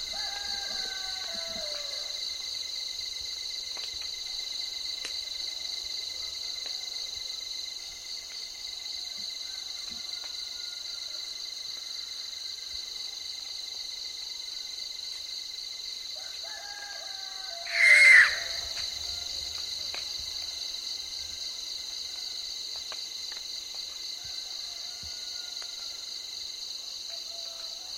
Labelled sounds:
Sulawesi Masked Owl (Tyto rosenbergii)
- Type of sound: call